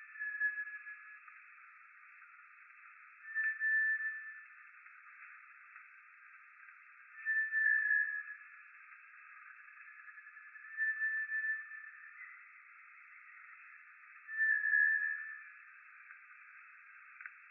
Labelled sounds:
Cinereous Tinamou (Crypturellus cinereus)